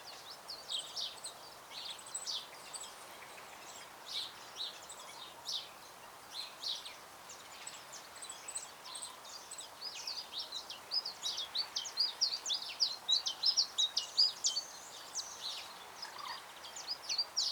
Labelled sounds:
Common Chiffchaff (Phylloscopus collybita)
- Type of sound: song